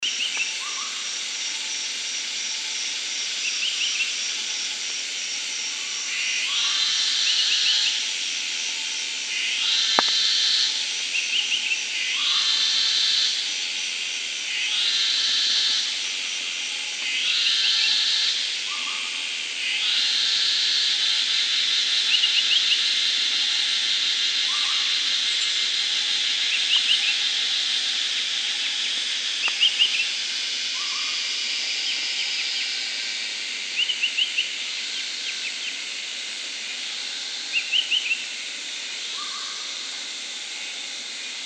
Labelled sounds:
Bornean Bulbul (Rubigula montis)
- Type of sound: call
- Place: Bakalalan-Bario Rd, Sarawak, Indonesia
- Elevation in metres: 1150
- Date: 2014-04-15 13:34